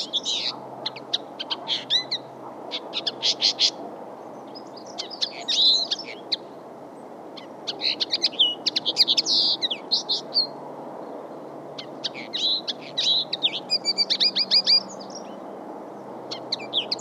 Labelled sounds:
Common Linnet (Linaria cannabina)